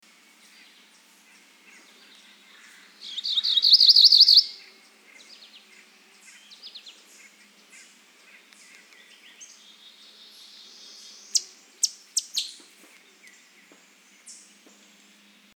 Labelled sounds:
Cerulean Warbler (Setophaga cerulea)
- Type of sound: call, song
- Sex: male
- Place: Lowell Park, Dixon, Lee County, Illinois, United States
- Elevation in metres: 240
- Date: 2016-06-16 09:00
- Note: Typical song, but without the usual ending. First call given while perched, and the remainder given in flight. Same individual as XC420724